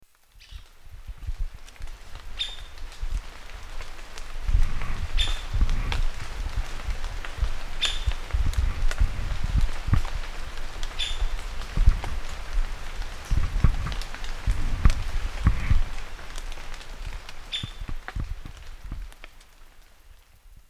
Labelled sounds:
White-spotted Woodpecker (Veniliornis spilogaster)
- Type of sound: call
- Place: APA Capivari Monos, São Paulo, SP, Brazil
- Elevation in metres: 700
- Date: 2009-06-08 08:30